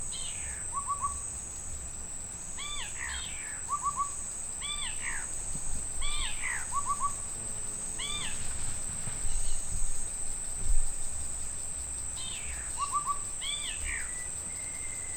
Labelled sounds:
Moustached Wren (Pheugopedius genibarbis)
- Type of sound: song
- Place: Peru
- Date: 2008-11-10
- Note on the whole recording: track T1823